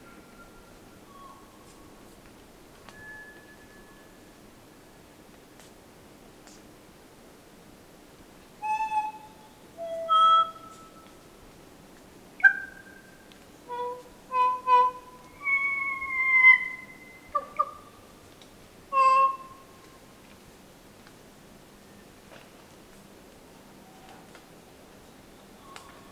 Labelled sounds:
North Island Kokako (Callaeas wilsoni)